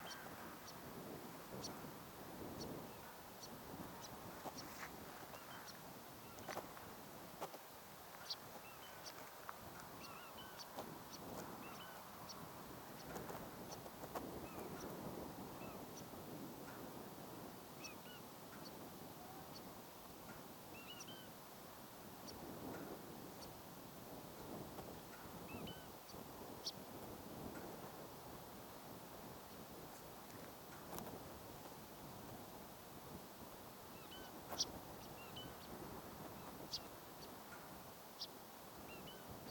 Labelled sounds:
Blanford's Snowfinch (Pyrgilauda blanfordi)
- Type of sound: begging call, call
- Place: Yushu Zangzuzizhizhou, Qinghai Sheng, China
- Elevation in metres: 4400
- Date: 2021-07-20 13:00